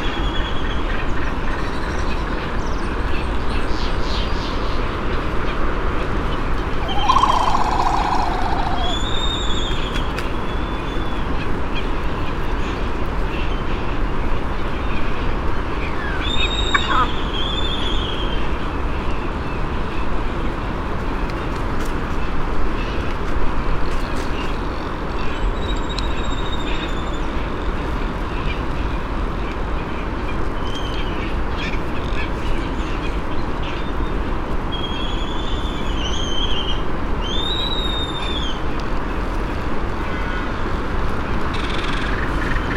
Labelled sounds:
Great Frigatebird (Fregata minor)